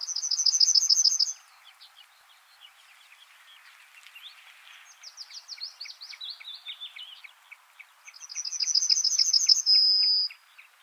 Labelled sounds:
Yellowhammer (Emberiza citrinella)
- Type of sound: song